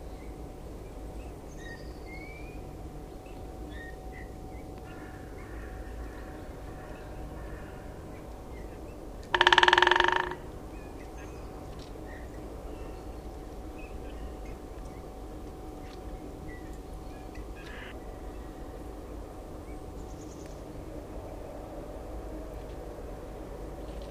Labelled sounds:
Great Spotted Woodpecker (Dendrocopos major)
- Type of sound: drumming